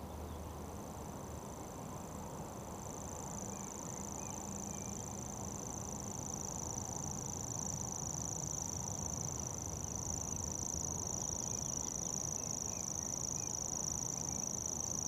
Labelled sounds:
Common Grasshopper Warbler (Locustella naevia)
- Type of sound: song